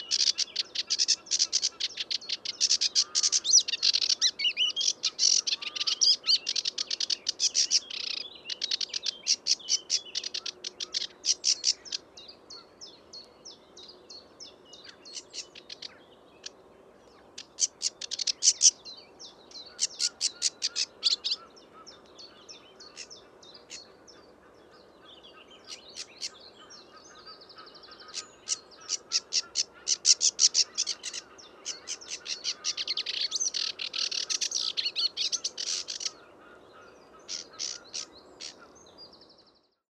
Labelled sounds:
Sedge Warbler (Acrocephalus schoenobaenus)
- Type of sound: song